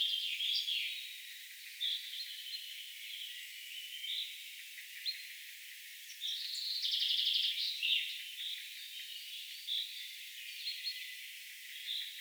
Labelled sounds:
Common Chaffinch (Fringilla coelebs)